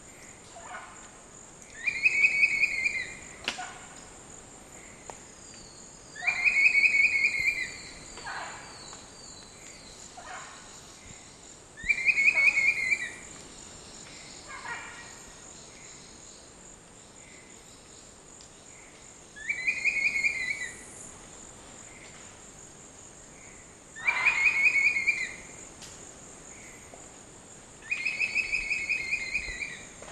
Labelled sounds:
Bright-rumped Attila (Attila spadiceus)
- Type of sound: song
- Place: Surama Eco-Lodge, Guyana
- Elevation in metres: 90
- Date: 2019-10-05 16:30